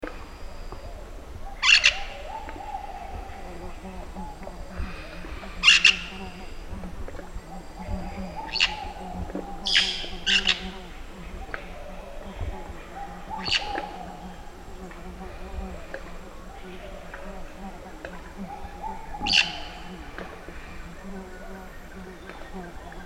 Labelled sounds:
Short-tailed Parrot (Graydidascalus brachyurus)
- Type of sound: call
- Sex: male
- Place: right bank of the medio Rio Jurua, near Bauana, Brazil
- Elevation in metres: 90
- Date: 2014-01-07 10:00